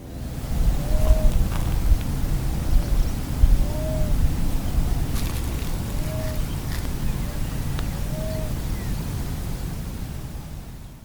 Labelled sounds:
Namaqua Dove (Oena capensis)
- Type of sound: song
- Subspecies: capensis
- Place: Koudougou, Centre-Ouest, Burkina Faso
- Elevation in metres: 300
- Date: 2013-03-23 07:00